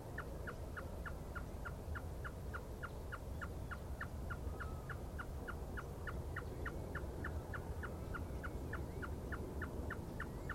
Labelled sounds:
Marsh Tapaculo (Scytalopus iraiensis)
- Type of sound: song